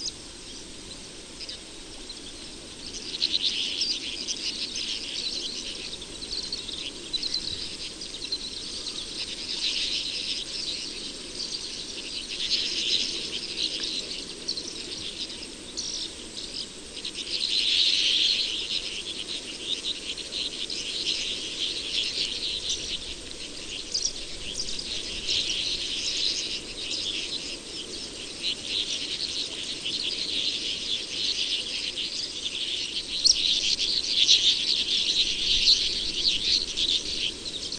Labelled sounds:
Preuss's Cliff Swallow (Petrochelidon preussi)
- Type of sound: call